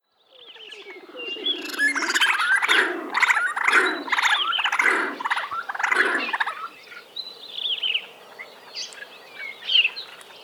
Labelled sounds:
Black Crake (Zapornia flavirostra)
- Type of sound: call
- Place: JB Marks Local Municipality, Southern DC, North West, South Africa
- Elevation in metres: 1400
- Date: 2019-09-17 06:00